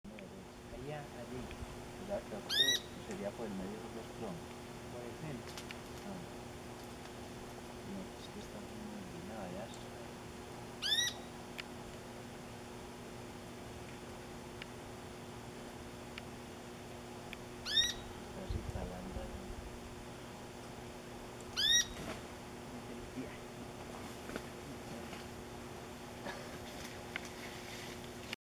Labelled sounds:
Rufous Spinetail (Synallaxis unirufa)
- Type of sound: song
- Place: DMI Arrayanal (Sector la Linda) Mistrato, Risaralda, Colombia
- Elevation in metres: 2300
- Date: 2013-08-18 13:00